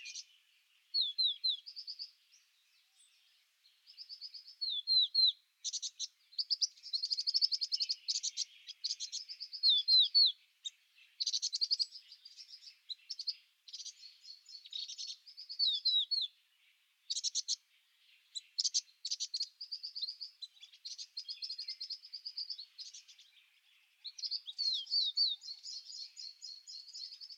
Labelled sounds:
Vinous-throated Parrotbill (Sinosuthora webbiana)